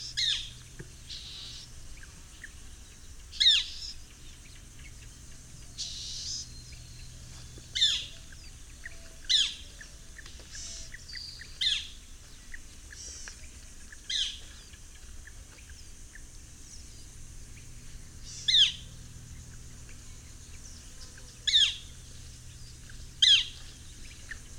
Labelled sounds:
Gilded Flicker (Colaptes chrysoides)
- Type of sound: call
- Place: El Fuerte, Sinaloa, Mexico
- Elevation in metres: 130
- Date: 2019-07-13 09:00